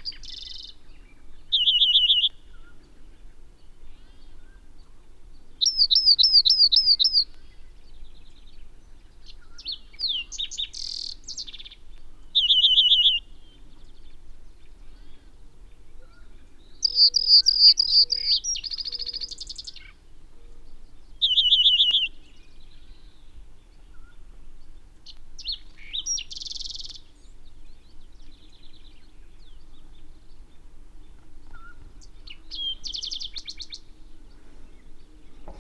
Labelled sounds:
Rock Wren (Salpinctes obsoletus)
- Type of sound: song